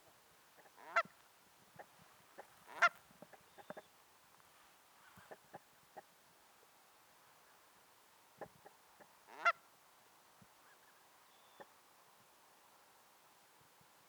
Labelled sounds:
Barnacle Goose (Branta leucopsis)
- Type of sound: alarm call, call
- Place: Eastern Region, Iceland
- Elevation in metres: 10
- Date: 2018-08-09 19:00